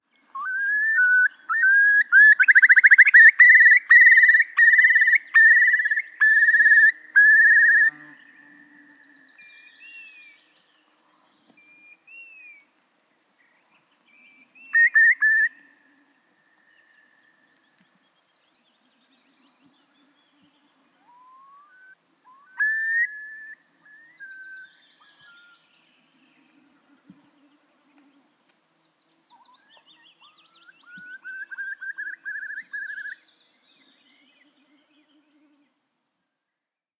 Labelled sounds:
Eurasian Curlew (Numenius arquata)
- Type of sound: call, song
- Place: Gransjön, Vilhelmina Municipality, Västerbotten County, Sweden
- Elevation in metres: 550
- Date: 2022-06-07 21:00